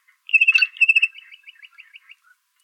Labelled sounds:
Bokmakierie (Telophorus zeylonus)
- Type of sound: call
- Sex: female, male
- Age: adult
- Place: City of Matlosana, Southern DC, North West, South Africa
- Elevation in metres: 1400
- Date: 2020-08-19 07:30
- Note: Single call answered by mate from a small bush in the middle of large grassy area